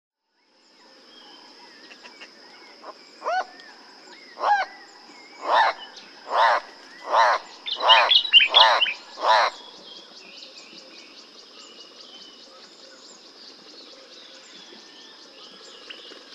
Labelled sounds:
Schalow's Turaco (Tauraco schalowi)
- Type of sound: song
- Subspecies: schalowi
- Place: Chiengi-Kaputa road, Luapula province, Zambia
- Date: 2016-09-20 07:00